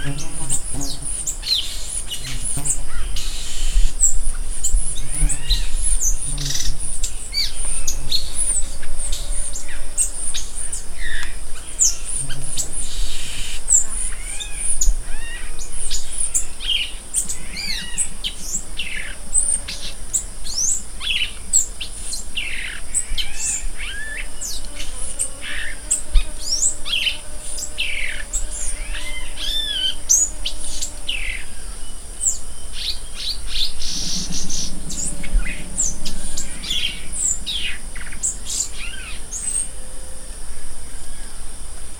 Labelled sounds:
Violaceous Euphonia (Euphonia violacea)
- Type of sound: song